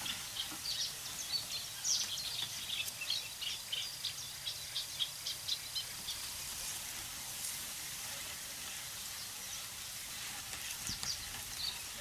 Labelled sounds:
African Reed Warbler (Acrocephalus baeticatus)
- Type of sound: song